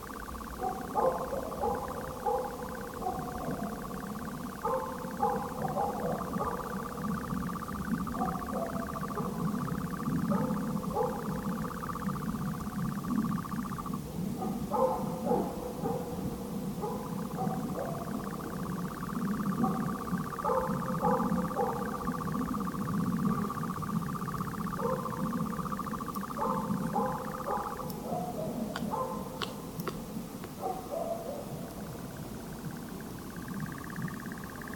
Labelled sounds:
European Nightjar (Caprimulgus europaeus)